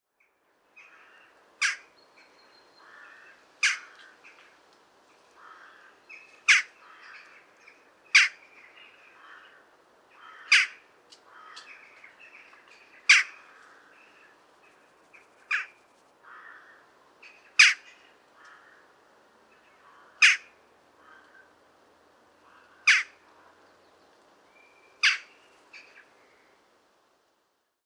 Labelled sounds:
Western Jackdaw (Coloeus monedula)
- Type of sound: call
- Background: Rook (Corvus frugilegus)
- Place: Tartu, Tartu City, Tartu maakond, Estonia
- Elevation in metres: 60
- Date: 2021-09-14 19:30
- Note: Kyak-calls. HPF NR intervals shortened